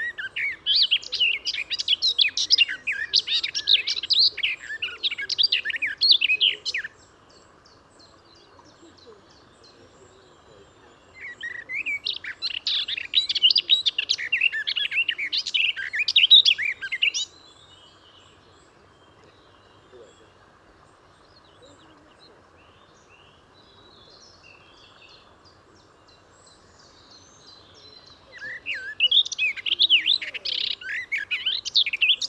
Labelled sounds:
Garden Warbler (Sylvia borin)
- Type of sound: song